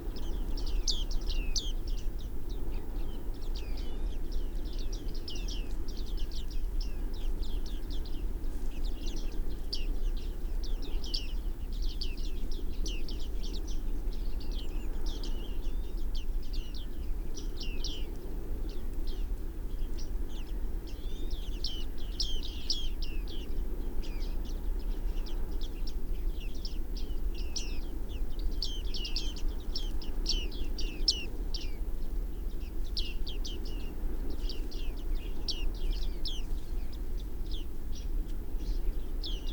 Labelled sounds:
Bearded Reedling (Panurus biarmicus)
- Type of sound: call